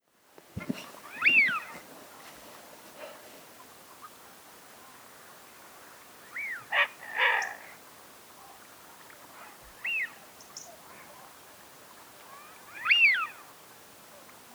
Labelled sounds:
Eurasian Wigeon (Mareca penelope)
- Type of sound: call
- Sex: female, male
- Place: Koguva, Muhu, Saare maakond, Estonia
- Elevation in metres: 0
- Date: 2020-10-11 19:30
- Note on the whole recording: HPF, intervals shortened, NR